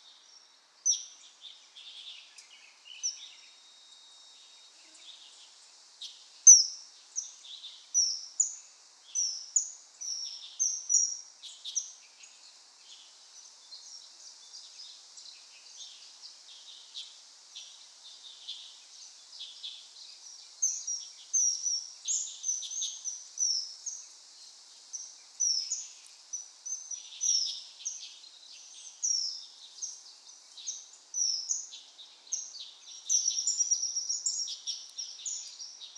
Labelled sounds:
Common Kingfisher (Alcedo atthis)
- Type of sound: call